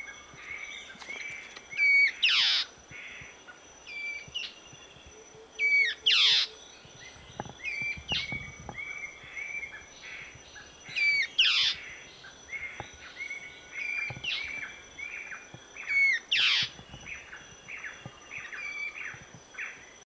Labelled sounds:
Spix's Warbling Antbird (Hypocnemis striata)